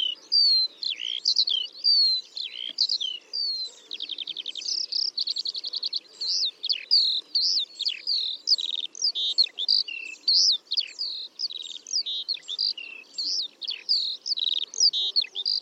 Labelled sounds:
Eurasian Skylark (Alauda arvensis)
- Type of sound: song